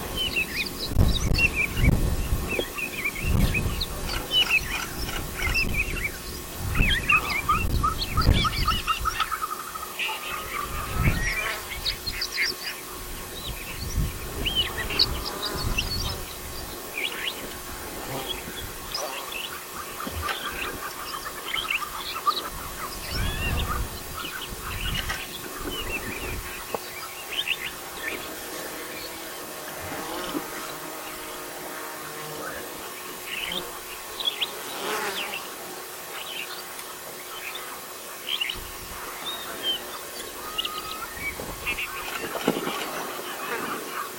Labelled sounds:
Tibetan Lark (Melanocorypha maxima)
- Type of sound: call, song
- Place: Er La pass, Qinghai, China
- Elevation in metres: 4300
- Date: 2014-07-06 09:30